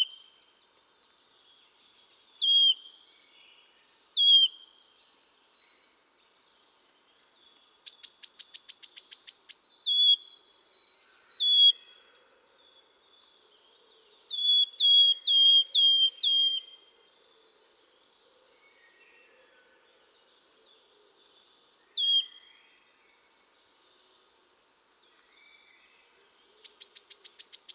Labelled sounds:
Wood Warbler (Phylloscopus sibilatrix)
- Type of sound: alarm call